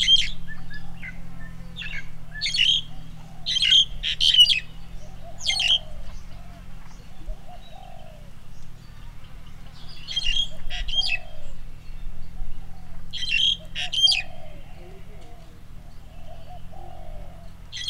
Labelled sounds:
Black-collared Starling (Gracupica nigricollis)
- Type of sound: song